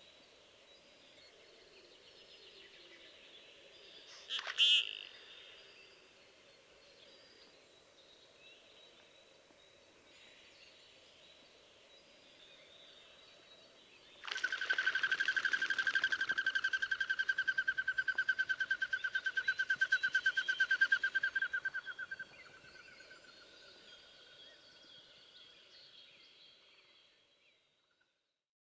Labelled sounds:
Common Goldeneye (Bucephala clangula)
- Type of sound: song